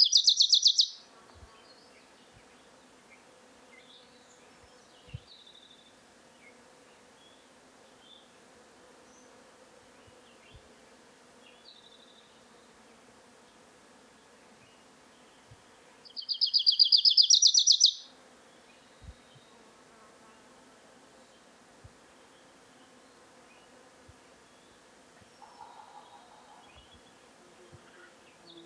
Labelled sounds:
Grace's Warbler (Setophaga graciae)
- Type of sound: song